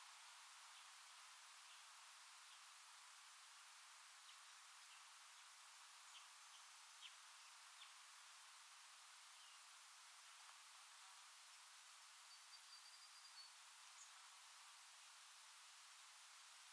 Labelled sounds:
Noisy Scrubbird (Atrichornis clamosus)
- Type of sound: song